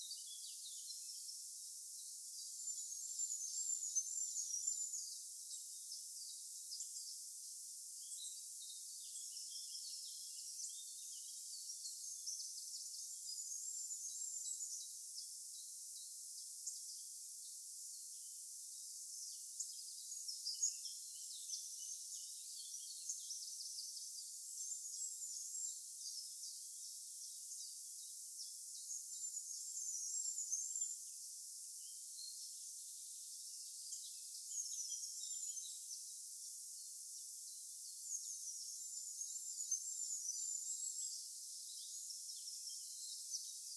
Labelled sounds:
Goldcrest (Regulus regulus)
- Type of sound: song